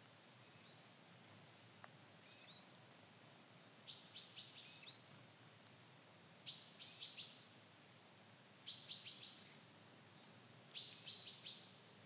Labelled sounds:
Common Chaffinch (Fringilla coelebs)
- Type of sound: call